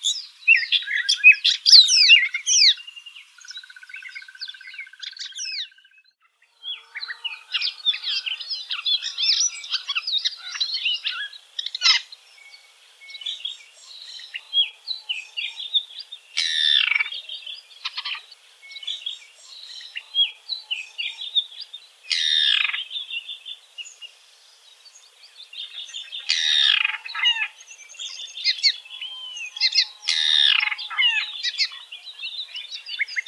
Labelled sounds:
Icterine Warbler (Hippolais icterina)
- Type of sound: song